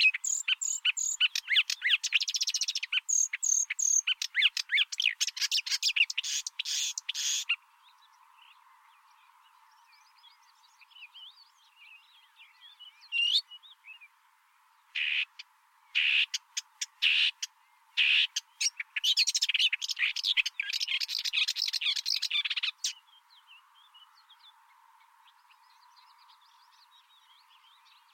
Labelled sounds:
Marsh Warbler (Acrocephalus palustris)
- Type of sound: song